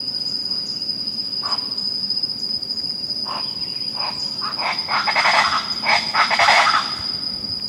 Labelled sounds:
Colombian Chachalaca (Ortalis columbiana)
- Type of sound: song
- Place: Floridablanca, Santander, Colombia
- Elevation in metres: 1300
- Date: 2021-12-01 07:00